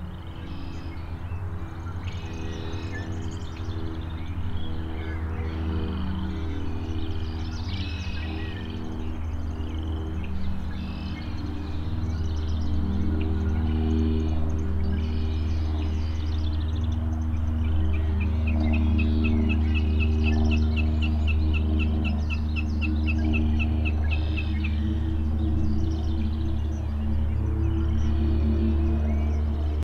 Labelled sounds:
Wilson's Snipe (Gallinago delicata)
- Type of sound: song